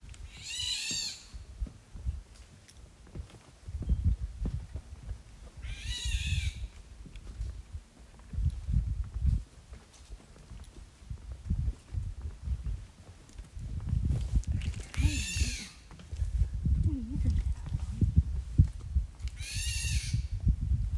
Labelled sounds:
Maroon Oriole (Oriolus traillii)
- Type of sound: call
- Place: XTBG, Xishuangbanna, Yunnan, China
- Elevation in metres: 600
- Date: 2021-12-10 17:05